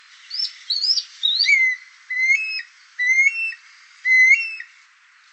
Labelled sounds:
Grey Hawk (Buteo plagiatus)
- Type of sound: alarm call
- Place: Wickenburg, Maricopa County, Arizona, United States
- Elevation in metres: 600
- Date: 2019-09-22 11:45